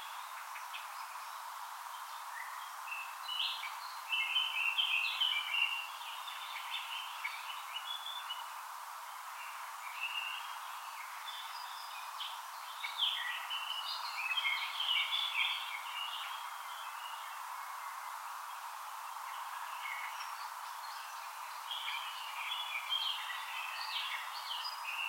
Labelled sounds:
Eurasian Blackcap (Sylvia atricapilla)
- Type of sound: song